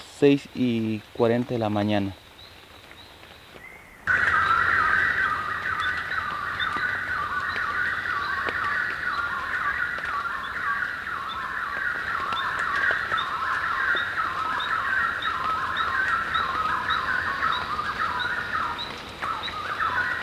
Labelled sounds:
Chestnut Wood Quail (Odontophorus hyperythrus)
- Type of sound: song